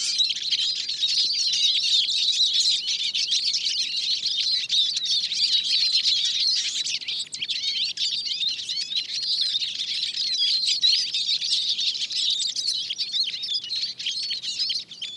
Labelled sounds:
Eurasian Siskin (Spinus spinus)